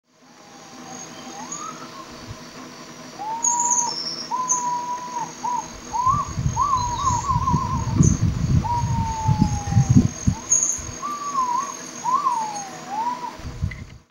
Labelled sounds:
Wedge-tailed Green Pigeon (Treron sphenurus)
- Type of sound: song
- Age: adult
- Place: Selangor; Fraser's Hill, Malaysia
- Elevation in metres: 1300
- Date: 2023-06-02 07:30